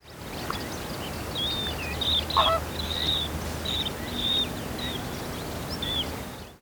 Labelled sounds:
Dunlin (Calidris alpina)
- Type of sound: call
- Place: Salinas da Ribeira do Almargem, Tavira, Faro, Portugal
- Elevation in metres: 0
- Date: 2020-05-03 20:38